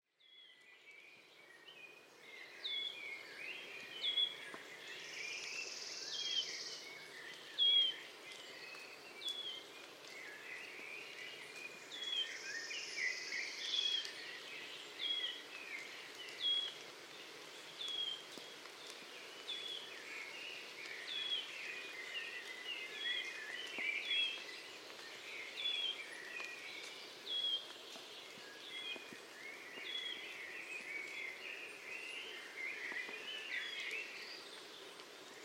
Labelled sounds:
Wood Warbler (Phylloscopus sibilatrix)
- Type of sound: call
- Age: adult
- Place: Rosendals slott, brofästet, Sweden
- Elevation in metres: 15
- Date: 2021-06-06 08:30
- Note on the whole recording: Bird calling from canopy of Oak woodland